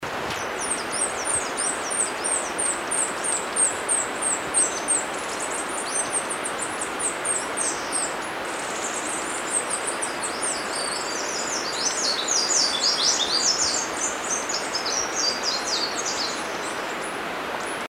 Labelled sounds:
Speckled Hummingbird (Adelomyia melanogenys)
- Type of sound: song
- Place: Antioquia: Páramo de Frontino, Colombia
- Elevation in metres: 2600
- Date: 2004-08-16 07:25
- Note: Not seen. Tape ref. A 129-130